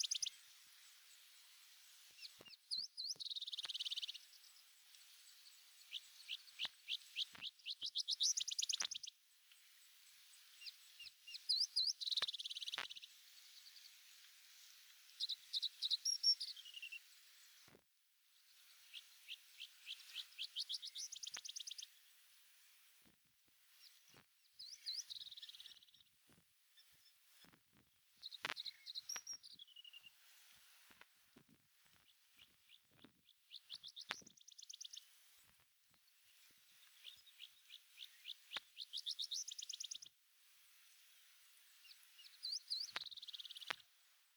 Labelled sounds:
Singing Bush Lark (Mirafra cantillans)
- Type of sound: song